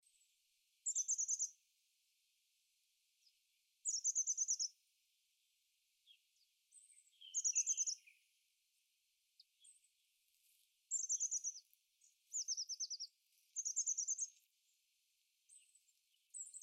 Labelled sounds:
Black-throated Bushtit (Aegithalos concinnus)
- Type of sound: call, song
- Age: adult
- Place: Shanghai, Shanghai Shi, Haiwan Forest Park, China
- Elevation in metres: 0
- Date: 2019-12-15 15:00
- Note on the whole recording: tamed bird about 3m near